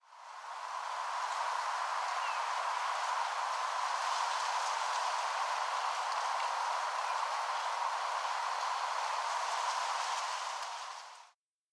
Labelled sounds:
Eurasian Bullfinch (Pyrrhula pyrrhula)
- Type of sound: nocturnal flight call
- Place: Stockholm, Stockholm Municipality, Stockholms län, Sweden
- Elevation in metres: 40
- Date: 2020-10-14 05:00
- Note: NocMog Recording